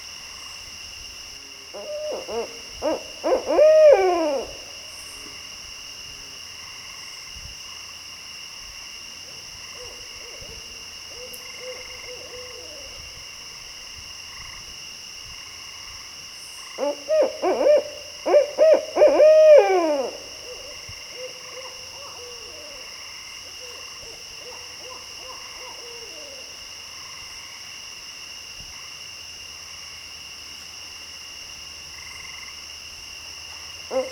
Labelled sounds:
Barred Owl (Strix varia)
- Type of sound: call